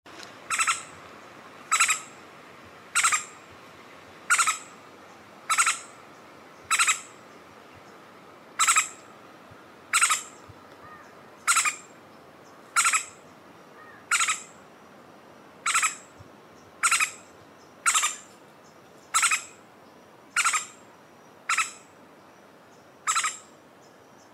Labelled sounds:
Crimson-crested Woodpecker (Campephilus melanoleucos)
- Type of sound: call
- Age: adult
- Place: Córrego Bebedouro, Patrocínio, Minas Gerais state, Brazil
- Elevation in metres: 1000
- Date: 2021-06-04 11:30